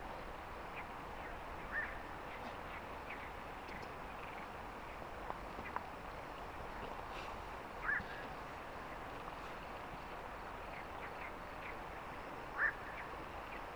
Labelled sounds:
Black-crowned Night Heron (Nycticorax nycticorax)
- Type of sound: flight call
- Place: Bou Moussi, Tata Province, Souss-Massa, Morocco
- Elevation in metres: 500
- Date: 2024-03-04 20:00
- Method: in the hand